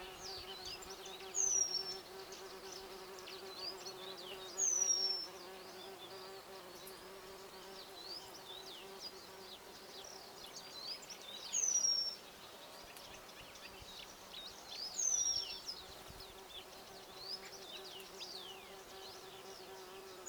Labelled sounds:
Eurasian Penduline Tit (Remiz pendulinus)
- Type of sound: call-song